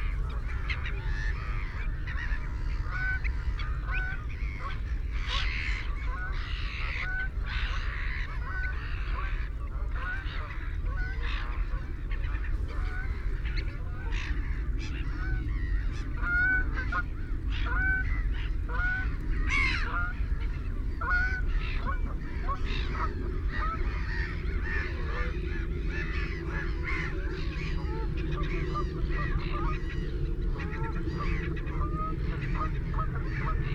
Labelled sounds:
Black-headed Gull (Chroicocephalus ridibundus)
- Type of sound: call